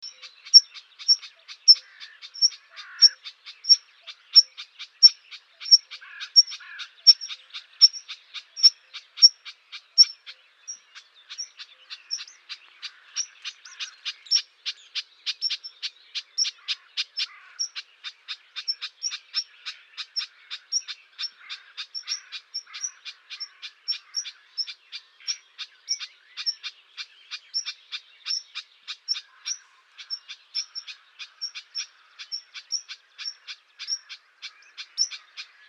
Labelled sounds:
Tree Pipit (Anthus trivialis)
- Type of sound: begging call
- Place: Haaksbergen, Haaksbergen, Overijssel, Netherlands
- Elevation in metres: 40
- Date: 2017-06-05 07:19
- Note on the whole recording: The higher notes are Tree Pipit juvenile; the lower calls are Garden Warbler